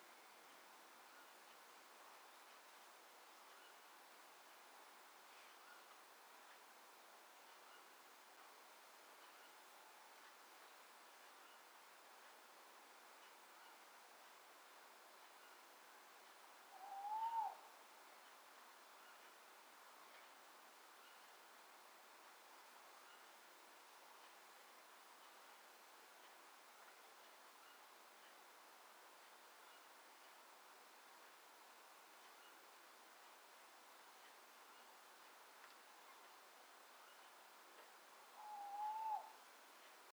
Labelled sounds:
Tawny Owl (Strix aluco)